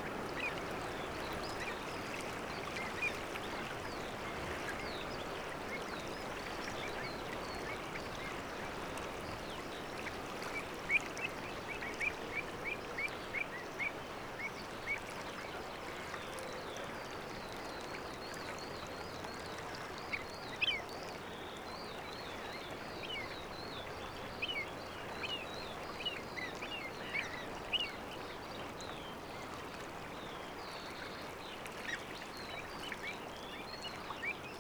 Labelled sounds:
Pied Avocet (Recurvirostra avosetta)
- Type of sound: call